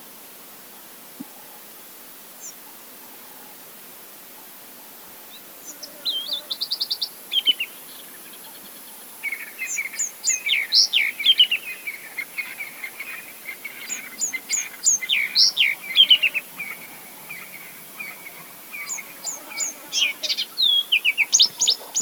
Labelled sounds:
Sabota Lark (Calendulauda sabota)
- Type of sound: song